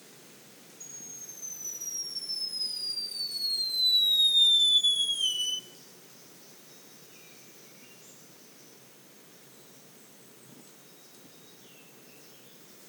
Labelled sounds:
Sharpbill (Oxyruncus cristatus)
- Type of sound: song
- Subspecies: cristatus
- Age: adult
- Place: Iguaí, Bahia, Brazil
- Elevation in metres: 900
- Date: 2020-10-16 13:00